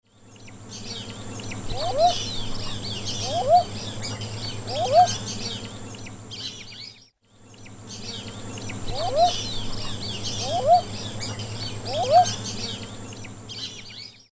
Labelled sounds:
Ecuadorian Ground Dove (Columbina buckleyi)
- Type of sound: song
- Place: Guayas: Laguna El Canclón, Ecuador
- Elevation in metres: 10